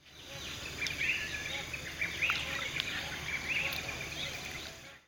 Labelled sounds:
White-gaped Honeyeater (Stomiopera unicolor)
- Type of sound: song
- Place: Kakadu National Park (near Kakadu), Northern Territory, Australia
- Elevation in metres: 10
- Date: 2013-11-06 07:30